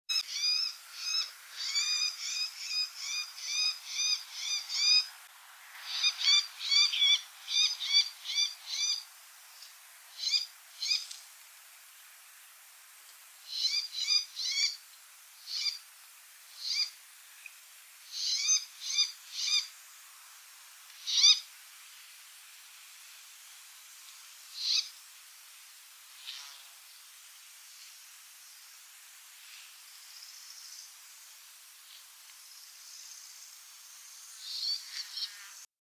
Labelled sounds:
Red-backed Shrike (Lanius collurio)
- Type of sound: begging call
- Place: Kiesgrube Thaining, near Thaining, Landsberg am Lech . Oberbayern, Bayern, Germany
- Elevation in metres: 700
- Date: 2019-08-14 10:36
- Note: in and aorund a big willow bush two adults (male and female) and at least two fledged Red-backed Shrikes, calling